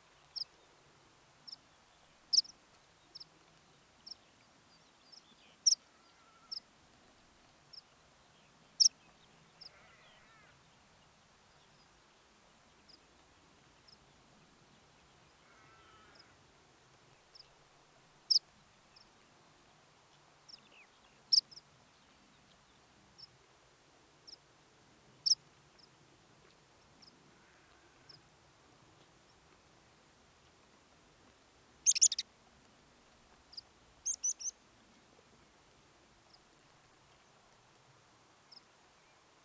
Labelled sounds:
Meadow Pipit (Anthus pratensis)
- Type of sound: call